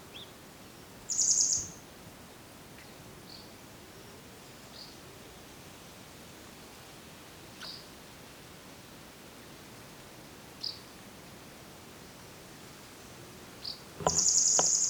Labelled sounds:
Grey Wagtail (Motacilla cinerea)
- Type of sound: call